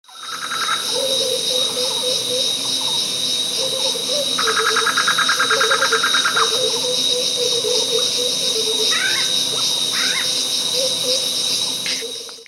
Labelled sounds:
Black Laughingthrush (Melanocichla lugubris)
- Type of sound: song
- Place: Selangor; Fraser's Hill, Malaysia
- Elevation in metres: 1300
- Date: 2023-06-01 07:30